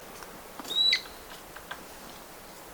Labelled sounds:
Northern Beardless Tyrannulet (Camptostoma imberbe)
- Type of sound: call
- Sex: male
- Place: Reserva Monte Mojino, Sonora, Mexico
- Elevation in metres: 320
- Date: 2013-12-17 09:30
- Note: Calling from the tropical deciduous forest